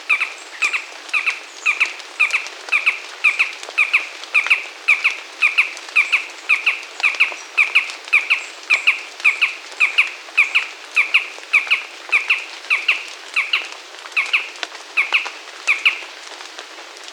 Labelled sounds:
Long-tailed Tapaculo (Scytalopus micropterus)
- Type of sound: song
- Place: Cabañas San Isidro, Cosanga, Quijos, Napo, Ecuador
- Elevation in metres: 2100
- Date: 2002-11-19 00:00